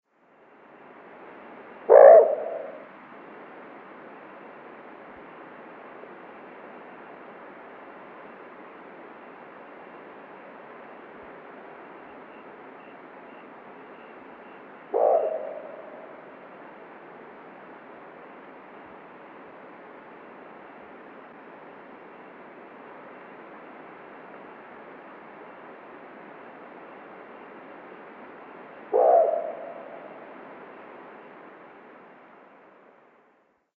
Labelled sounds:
Rusty-barred Owl (Strix hylophila)
- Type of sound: song
- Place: RP Cruce Caballero, Misiones, Argentina
- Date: 1994-08-27